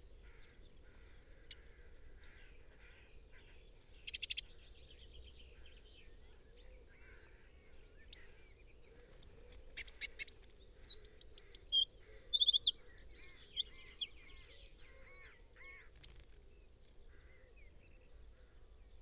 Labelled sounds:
Eurasian Wren (Troglodytes troglodytes)